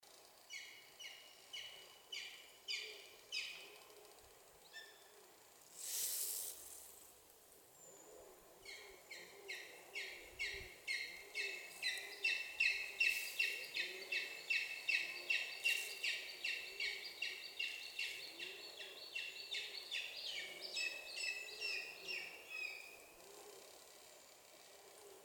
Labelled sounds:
Lesser Spotted Eagle (Clanga pomarina)
- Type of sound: begging call, call, hatchling or nestling
- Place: Câmpulung Moldovenesc, Municipiul Câmpulung Moldovenesc, Județul Suceava, Romania
- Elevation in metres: 1000
- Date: 2017-07-27 12:00